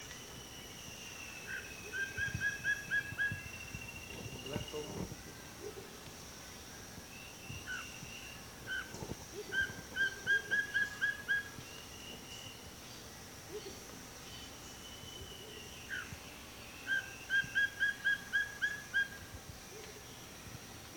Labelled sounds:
Wing-barred Piprites (Piprites chloris)
- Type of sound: song
- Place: Lower Rio Caura area, Bolivar, Venezuela
- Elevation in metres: 50
- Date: 1992-04-16
- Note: ID certainty 100%. (Archiv. tape 2 side A track 29 seq. B)